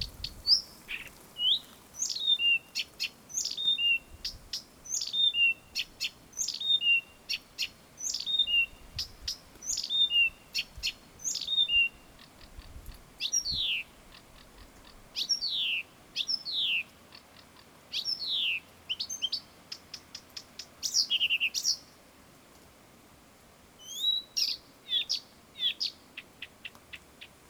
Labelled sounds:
Blyth's Reed Warbler (Acrocephalus dumetorum)
- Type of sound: song